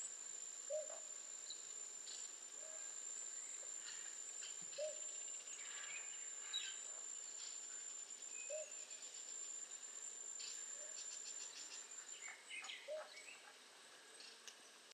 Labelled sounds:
Russet-crowned Motmot (Momotus mexicanus)
- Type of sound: call